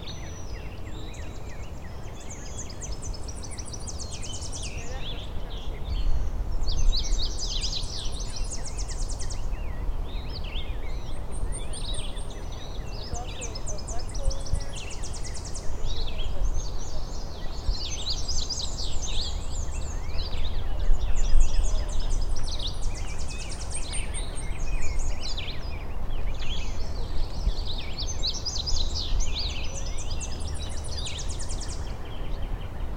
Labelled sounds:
Tennessee Warbler (Leiothlypis peregrina)
- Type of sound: song